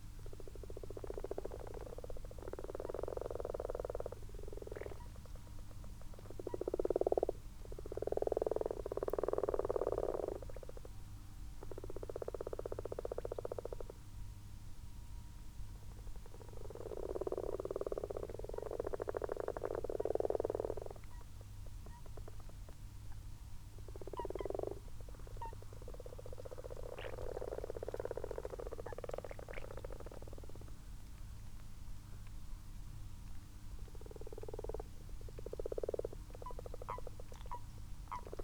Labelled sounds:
Common Frog (Rana temporaria)
- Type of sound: advertisement call